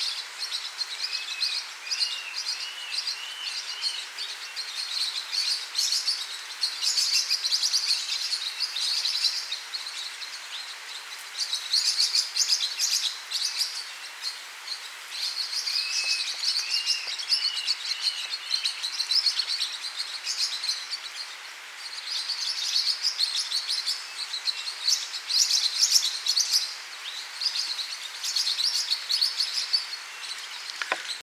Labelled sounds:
Cobalt-rumped Parrotlet (Forpus xanthopterygius)
- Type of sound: call